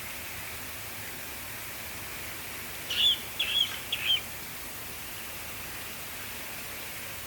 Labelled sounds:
Water Rail (Rallus aquaticus)
- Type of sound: nocturnal flight call
- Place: Kekerdom, Ubbergen, Gelderland, Netherlands
- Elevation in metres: 10
- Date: 2020-06-01 02:28